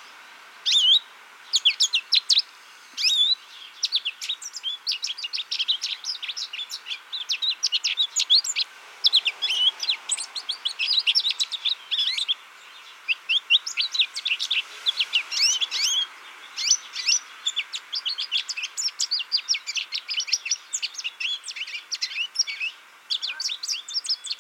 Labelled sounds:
American Goldfinch (Spinus tristis)
- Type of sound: song